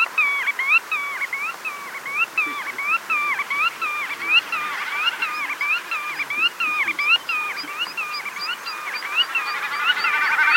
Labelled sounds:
Black-tailed Godwit (Limosa limosa)